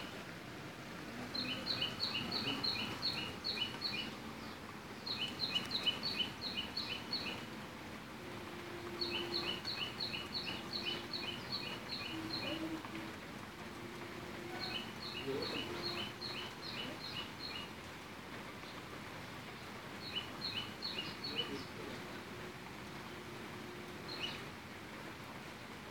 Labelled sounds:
Common Tailorbird (Orthotomus sutorius)
- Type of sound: call